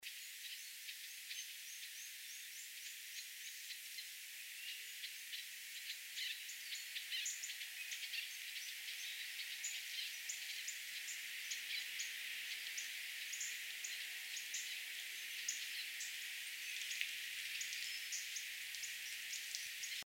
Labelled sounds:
White-breasted Nuthatch (Sitta carolinensis)
- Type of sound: begging call, call
- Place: Paint Creek Trail--Adams to Kern, Oakland County, Michigan, United States
- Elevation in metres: 280
- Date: 2016-06-09 08:00
- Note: 3 juveniles with an adult. Editing: High-pass filter, cutoff frequency 1kHz, some amplification. Equipment: Olympus WS-822 digital recorder with Audio-technica ATR 6550 shotgun